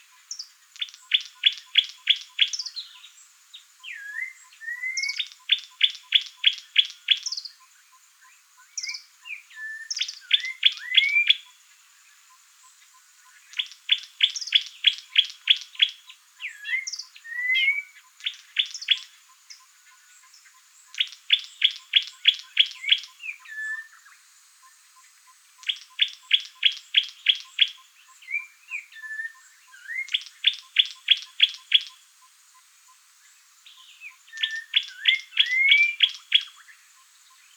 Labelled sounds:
Tanzanian Illadopsis (Illadopsis distans)